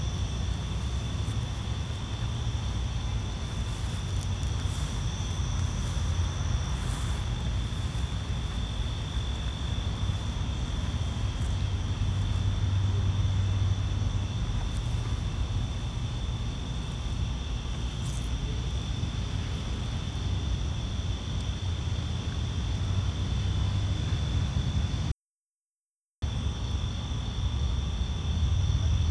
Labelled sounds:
Pine Tree Cricket (Oecanthus pini)
- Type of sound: calling song
- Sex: male
- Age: adult
- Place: Relative's yard, Briarcliff Manor, New York, United States
- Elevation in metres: 100
- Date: 2023-07-26 20:53